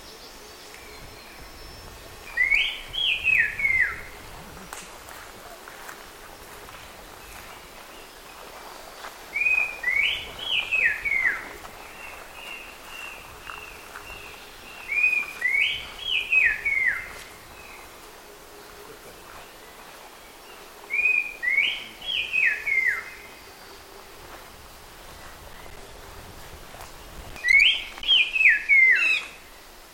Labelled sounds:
Barred Laughingthrush (Ianthocincla lunulata)